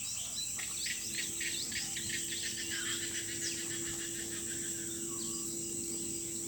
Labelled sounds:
Australasian Darter (Anhinga novaehollandiae)
- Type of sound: call
- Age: adult
- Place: Fogg Dam, Litchfield Municipality, Northern Territory, Australia
- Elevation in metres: 10
- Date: 2021-07-24 08:36